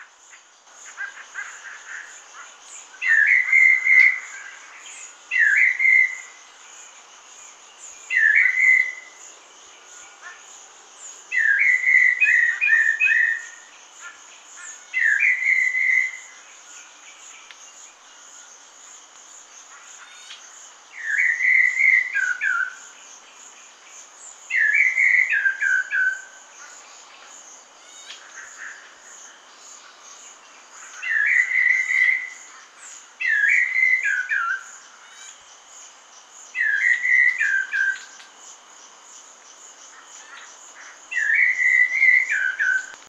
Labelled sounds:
Red-capped Robin-Chat (Cossypha natalensis)
- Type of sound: song
- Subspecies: intensa
- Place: Mokwazi Forest, nr Chibaka, Nkhata Bay, Northern Region, Malawi
- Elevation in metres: 600
- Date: 2015-12-03 08:42